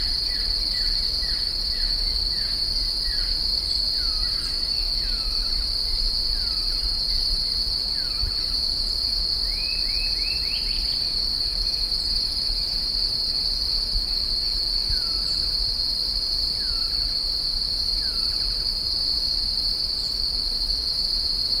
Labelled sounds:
Red-billed Scythebill (Campylorhamphus trochilirostris)
- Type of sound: song
- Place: Pilcomayo, Formosa, Argentina
- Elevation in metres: 80
- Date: 2018-04-18 08:00